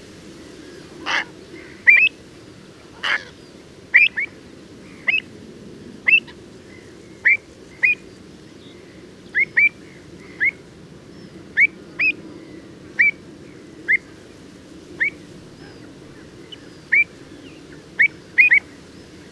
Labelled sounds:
Pied Avocet (Recurvirostra avosetta)
- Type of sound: alarm call